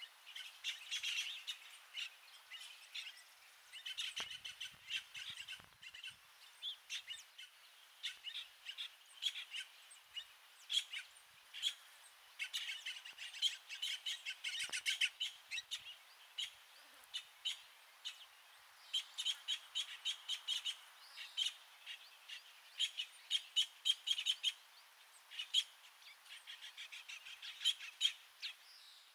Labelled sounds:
White-billed Buffalo Weaver (Bubalornis albirostris)
- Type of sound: call